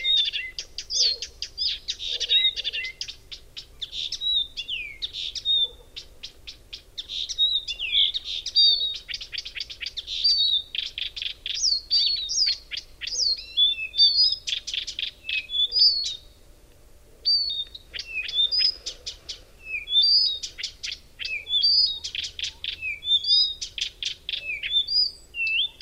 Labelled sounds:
Blyth's Reed Warbler (Acrocephalus dumetorum)